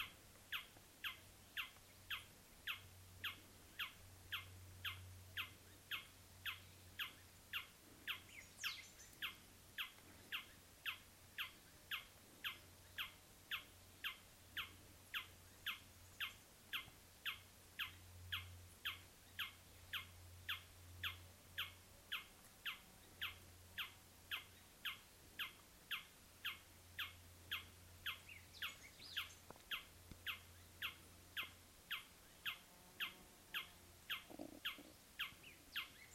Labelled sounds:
Ampay Tapaculo (Scytalopus whitneyi)
- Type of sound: song